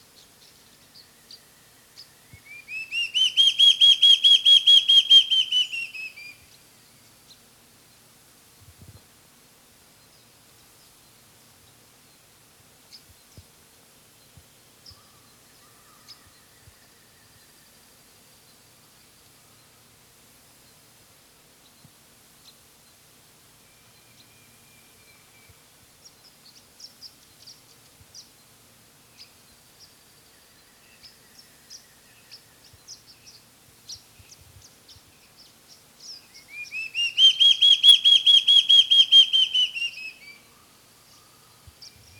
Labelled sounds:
Large-tailed Antshrike (Mackenziaena leachii)
- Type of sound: song